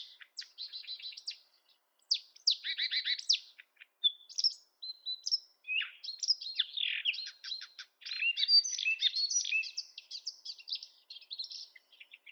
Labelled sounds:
Blyth's Reed Warbler (Acrocephalus dumetorum)
- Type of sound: song